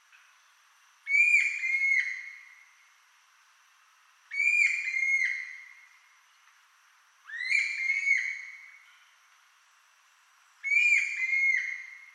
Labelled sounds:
Brown-winged Kingfisher (Pelargopsis amauroptera)
- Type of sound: song
- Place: Krabi, mangrove boardwalk, Thailand
- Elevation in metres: 0
- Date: 2015-02-08 08:00